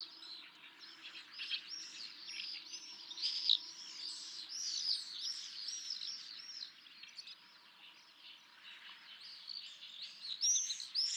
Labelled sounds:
Common Swift (Apus apus)
- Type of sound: call
- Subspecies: pekinensis
- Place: Chzharagalantöyn Somon, Bayantumen, Dornod, Mongolia
- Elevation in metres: 700
- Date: 2005-06-23 08:30
- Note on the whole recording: Vocalising around colony. A number of short cuts in one file. 12dB HP 1500Hz